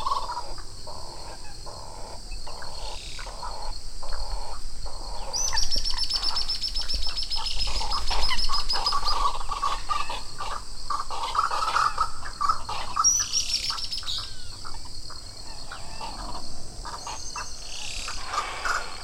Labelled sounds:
Greater Ani (Crotophaga major)
- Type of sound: call